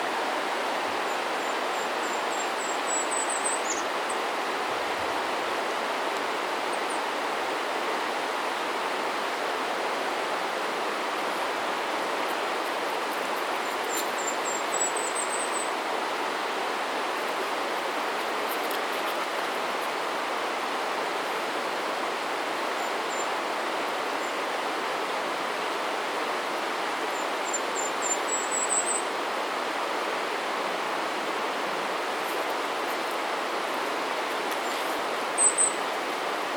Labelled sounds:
Golden-crowned Kinglet (Regulus satrapa)
- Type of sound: call, song
- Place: Peaceful Valley - Camp Dick, Colorado, United States
- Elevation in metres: 2800
- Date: 2018-06-07 12:15
- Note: Bird was half way up in a Sub-alpine Fir